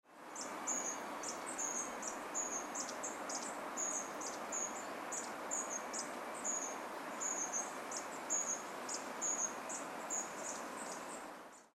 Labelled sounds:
Long-tailed Tit (Aegithalos caudatus)
- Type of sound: call
- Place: Marslanden, Zwolle, Overijssel, Netherlands
- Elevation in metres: 3
- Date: 2013-11-10 11:30
- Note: Small group foraging